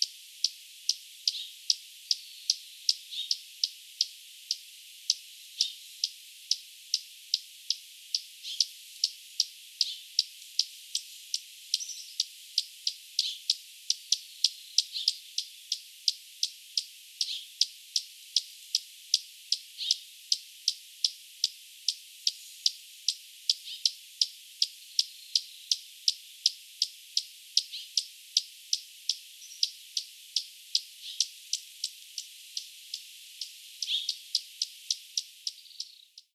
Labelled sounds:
Patagonian Sierra Finch (Phrygilus patagonicus)